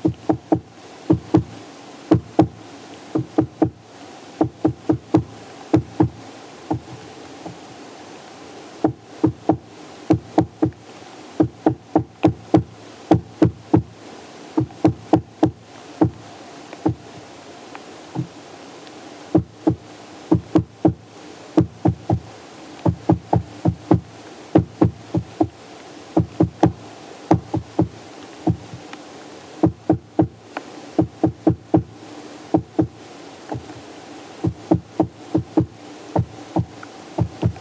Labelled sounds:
Black Woodpecker (Dryocopus martius)
- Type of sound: drumming